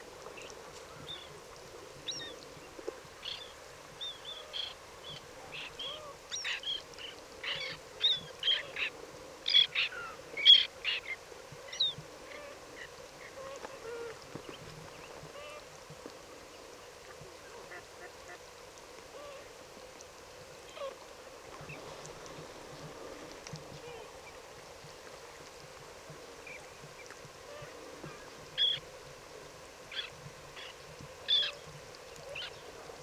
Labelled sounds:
White-winged Tern (Chlidonias leucopterus)
- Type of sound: flight call
- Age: juvenile
- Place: Tsagaan Burgaasanii Hüryee, Zereg, Khovd, Mongolia
- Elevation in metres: 1100
- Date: 2022-09-02 17:30